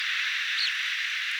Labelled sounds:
Richard's Pipit (Anthus richardi)
- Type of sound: call
- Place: Baikal Ringing Station, Tankhoy, Irkutsk, Russian Federation
- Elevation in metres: 440
- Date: 2018-05-22 07:58